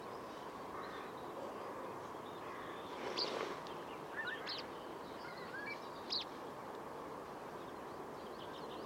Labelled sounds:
Richard's Pipit (Anthus richardi)
- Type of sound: flight call
- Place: South Lakeland District, Cumbria, England, United Kingdom
- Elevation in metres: 10
- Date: 2024-02-28 08:15
- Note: Bird disturbed from grassland by dog walker. It then flew south past the recorder. HP filter applied (700Hz)